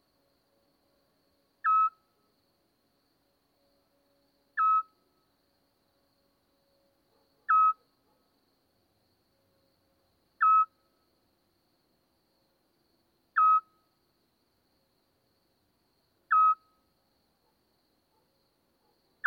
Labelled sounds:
Eurasian Scops Owl (Otus scops)
- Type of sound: song
- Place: Tübingen (near Ofterdingen), Tübingen, Baden-Württemberg, Germany
- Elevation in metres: 460
- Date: 2019-05-30 22:30